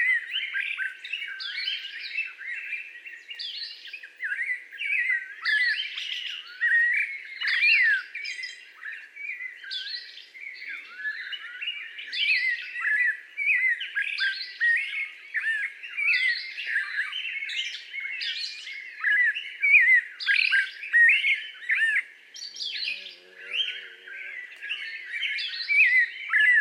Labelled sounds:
Rufous-backed Thrush (Turdus rufopalliatus)